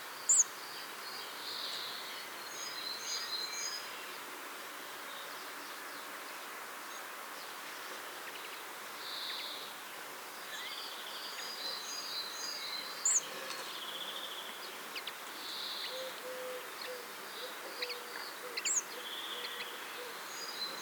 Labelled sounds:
Hawfinch (Coccothraustes coccothraustes)